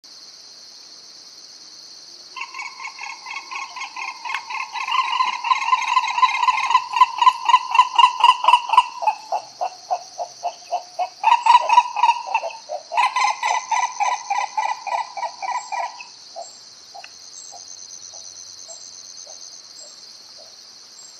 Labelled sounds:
Green Ibis (Mesembrinibis cayennensis)
- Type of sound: flight call, song
- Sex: female, male
- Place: Leopoldo de Bulhões - Goiás, Brazil
- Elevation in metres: 1000
- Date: 2018-06-26 18:07